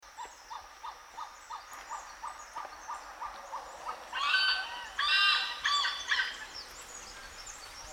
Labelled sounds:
Malabar Pied Hornbill (Anthracoceros coronatus)
- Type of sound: call, song
- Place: Tambdi Surla, South Goa, Goa, India
- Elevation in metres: 130
- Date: 2018-03-04 07:30